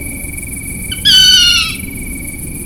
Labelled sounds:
Tawny Owl (Strix aluco)
- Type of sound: alarm call, call
- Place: Davron, Yvelines, Île-de-France, France
- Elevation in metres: 110
- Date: 2021-08-25 06:00